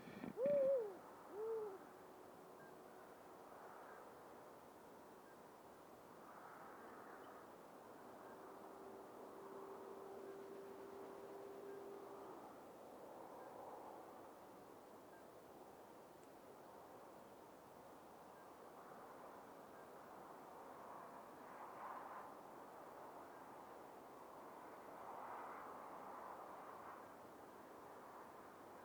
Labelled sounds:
Spotted Eagle-Owl (Bubo africanus)
- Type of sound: call
- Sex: female, male
- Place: Greater Plettenberg Bay, South Cape DC, Western Cape, South Africa
- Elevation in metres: 10
- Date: 2016-04-06 01:00
- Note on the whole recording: No modifications to recording. In riverine bush. Male and female duet. Not visible due to darkness. Fruit bat calling in the background